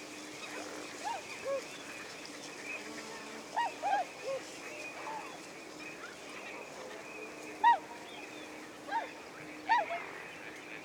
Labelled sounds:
Tundra Swan (Cygnus columbianus)
- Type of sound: call